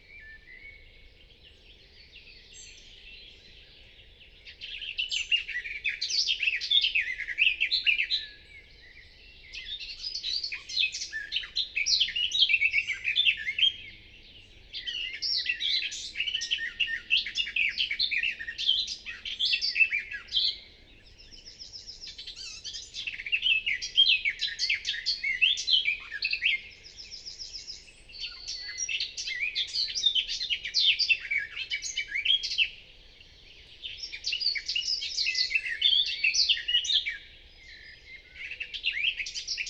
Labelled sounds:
Garden Warbler (Sylvia borin)
- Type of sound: song